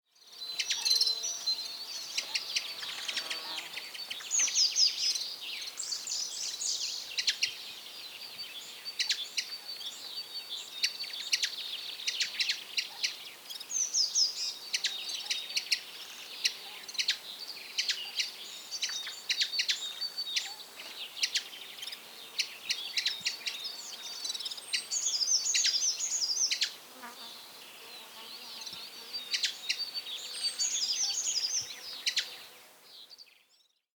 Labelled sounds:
Common Linnet (Linaria cannabina)
- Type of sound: call
- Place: Darkesh, Maneh Va Samalqan, North Khorasan Province, Iran
- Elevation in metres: 1800
- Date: 2022-04-30 13:10